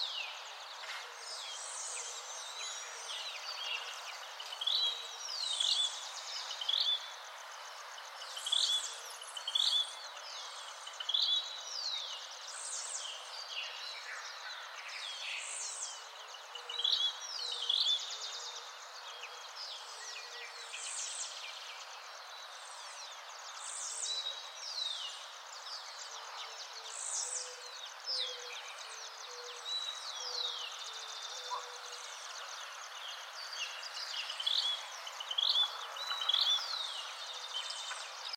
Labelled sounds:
Vermilion Flycatcher (Pyrocephalus obscurus)
- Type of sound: dawn song